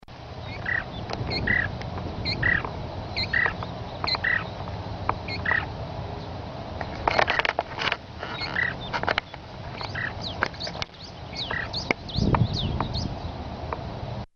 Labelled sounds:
Dot-winged Crake (Laterallus spiloptera)
- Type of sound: Song
- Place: Rio Luján (Reserva Otamendi), Campana, Prov. Buenos Aires, Argentina
- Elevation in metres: 18
- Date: 2010-10-10 09:00
- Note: Response to playback. Taked from a video